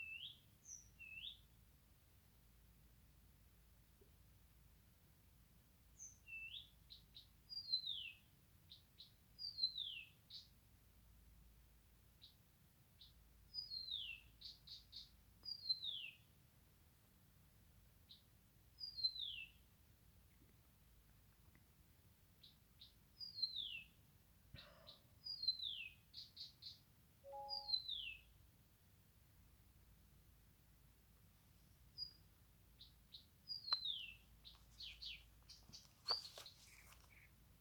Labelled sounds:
Blyth's Reed Warbler (Acrocephalus dumetorum)
- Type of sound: song